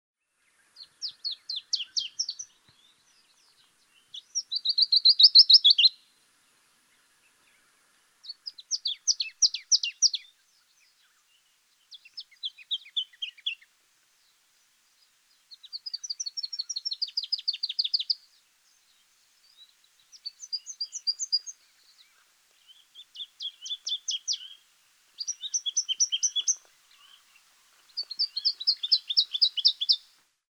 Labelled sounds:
Brown Woodland Warbler (Phylloscopus umbrovirens)
- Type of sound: song
- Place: Arusha National Park, Arusha, Tanzania
- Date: 2019-11-08 16:30